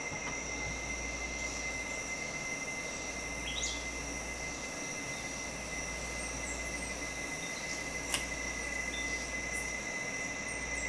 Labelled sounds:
Riverside Wren (Cantorchilus semibadius)
- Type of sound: call
- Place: Talari Mountain Lodge, Costa Rica
- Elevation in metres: 800
- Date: 2020-03-08 17:00